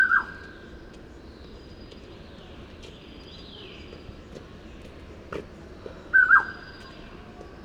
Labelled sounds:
Black-necklaced Scimitar Babbler (Erythrogenys erythrocnemis)
- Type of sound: song
- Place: Xitou, Taiwan
- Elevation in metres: 1200
- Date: 2020-07-19 09:30